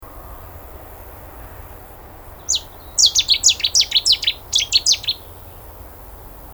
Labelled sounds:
Cetti's Warbler (Cettia cetti)
- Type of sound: song
- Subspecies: cetti
- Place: Great Britain (near Willington), Derbyshire, England, United Kingdom
- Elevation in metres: 40
- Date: 2020-09-22 10:30